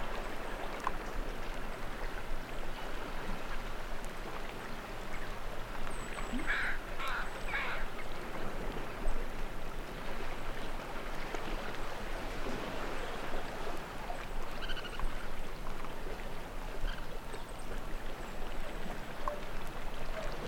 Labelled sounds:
Surfbird (Calidris virgata)
- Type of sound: call